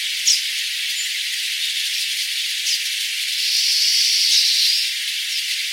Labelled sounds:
Verdin (Auriparus flaviceps)
- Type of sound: call
- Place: Cornfield Nature Trail, Cibola National Wildlife Refuge, La Paz County, Arizona, United States
- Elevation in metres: 70
- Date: 2015-05-17 09:30
- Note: Same recording as Orange-crowned Warbler XC293134. Amplification, low and high pass filters used in Audacity